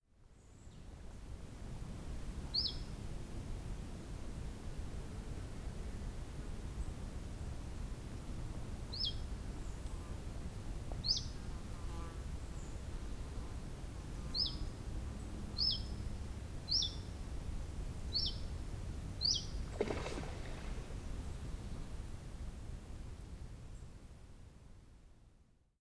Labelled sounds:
Common Chiffchaff (Phylloscopus collybita)
- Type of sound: call, sweeoo call
- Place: Naturpark Stromberg-Heuchelberg, Baden-Württemberg, Germany
- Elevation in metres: 360
- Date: 2017-09-04 17:54